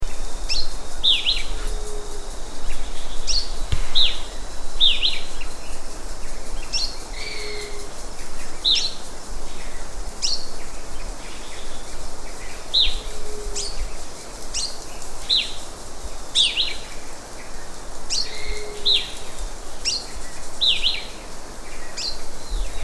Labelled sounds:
Euler's Flycatcher (Lathrotriccus euleri)
- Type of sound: song
- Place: Green Trail, Reserva Ecológica de Guapiaçu, RJ, Brazil
- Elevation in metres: 170
- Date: 2014-09-23 08:28